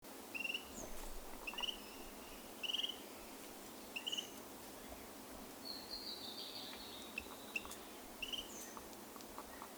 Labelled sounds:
Eared Pygmy Tyrant (Myiornis auricularis)
- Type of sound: song
- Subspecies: auricularis
- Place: Monte Alegre, Telêmaco Borba, Paraná, Brazil
- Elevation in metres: 850
- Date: 2013-07-16 07:00